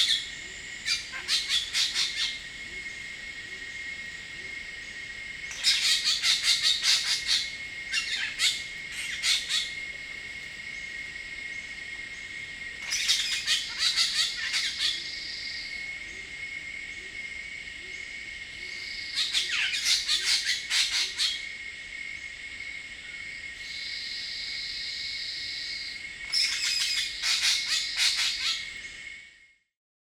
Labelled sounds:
Tooth-billed Bowerbird (Scenopoeetes dentirostris)